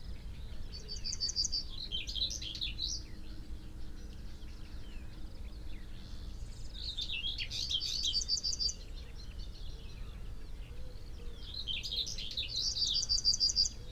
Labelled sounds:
Common Whitethroat (Curruca communis)
- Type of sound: song